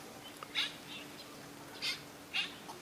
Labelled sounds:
Yellow-rumped Cacique (Cacicus cela)
- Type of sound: song
- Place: Condomínio Mansões do Araguaia - Nova Crixás, Goiás, Brazil
- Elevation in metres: 240
- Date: 2023-10-13 17:49